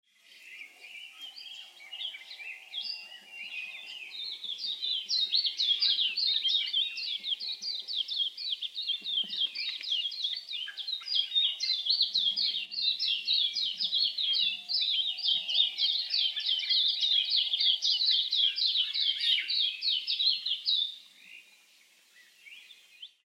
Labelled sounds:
Northern Yellow White-eye (Zosterops senegalensis)
- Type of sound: call, song
- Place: Ndundulu, Udzungwa Mts, Iringa Region, Tanzania
- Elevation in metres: 1900
- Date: 2011-10-28 18:17